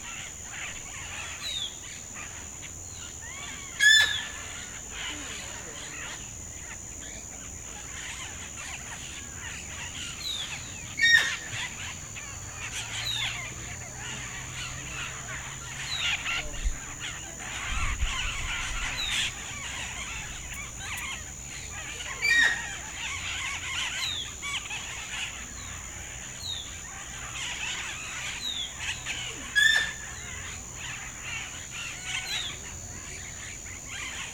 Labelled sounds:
Giant Wood Rail (Aramides ypecaha)
- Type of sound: begging call